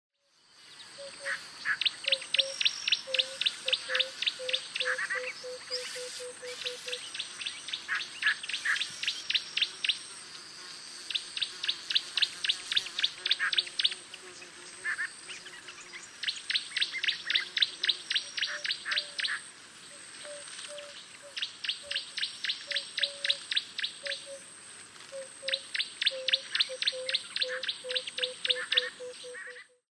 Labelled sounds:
Green-backed Camaroptera (Camaroptera brachyura)